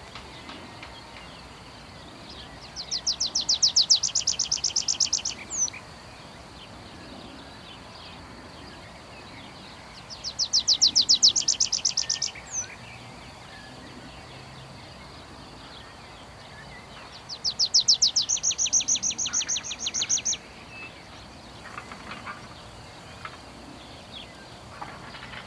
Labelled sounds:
Tree Pipit (Anthus trivialis)
- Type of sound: song